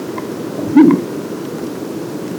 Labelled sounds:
Ural Owl (Strix uralensis)
- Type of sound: alarm call, call
- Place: Målselv, Troms og Finnmark, Norway
- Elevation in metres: 500
- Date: 2020-04-18 17:00